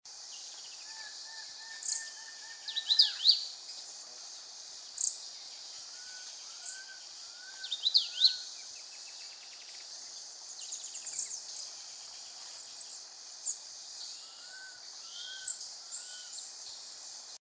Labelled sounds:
Black-faced Dacnis (Dacnis lineata)
- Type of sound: call
- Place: Parque Estadual Chandless, Santa Rosa do Purus, Acre, Brazil
- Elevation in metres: 280
- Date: 2008-08-09 11:03
- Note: DCB 632-7l